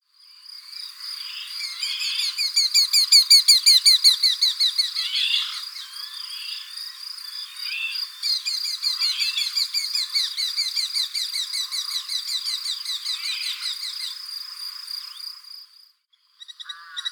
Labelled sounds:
Red-footed Falcon (Falco vespertinus)
- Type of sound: call, song
- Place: Hortobágy, Balmazújvárosi, Hajdu-Bihar, Hungary
- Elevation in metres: 80
- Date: 2013-05-08 18:32
- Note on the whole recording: Breeding colony together with Corvus frugilegus in a solitary tree group within meadows and reeds. Birds had just arrived a few days earlier